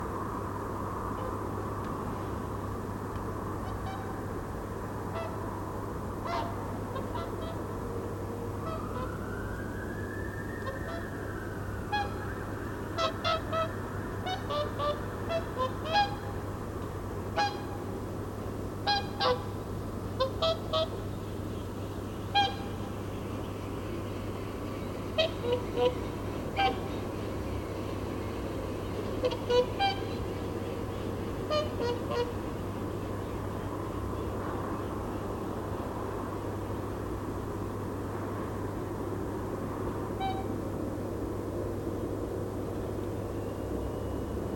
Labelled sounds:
Whooper Swan (Cygnus cygnus)
- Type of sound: flight call, nocturnal flight call
- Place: Chesterton, Cambridge, United Kingdom
- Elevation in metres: 10
- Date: 2019-10-22 02:11